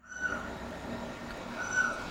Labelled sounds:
Limpkin (Aramus guarauna)
- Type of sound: call
- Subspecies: dolosus
- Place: Parque Eco-Arqueológico Los Naranjos, Santa Cruz de Yojoa (near EL JARAL), Cortés, Honduras
- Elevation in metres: 650